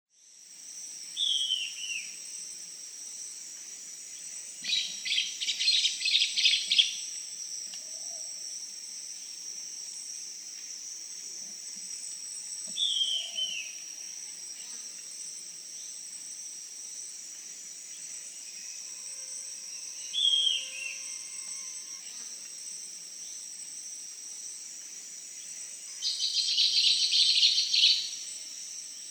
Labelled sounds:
Euler's Flycatcher (Lathrotriccus euleri)
- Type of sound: song
- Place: ARCC, Madre de Dios, Peru
- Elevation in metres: 240
- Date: 2013-02-27 08:31